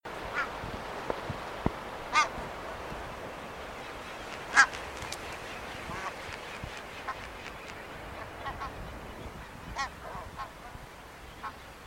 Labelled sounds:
Barnacle Goose (Branta leucopsis)
- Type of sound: flight call
- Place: Gedser, Kroghage, Denmark
- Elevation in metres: 3
- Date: 2017-11-04 09:17
- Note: Call of birds (30 individuals) on migration. Sounds as only one bird (at least at a time) is calling. Filtering option 'high pass' used in Audacity. In addition, a volume increase applied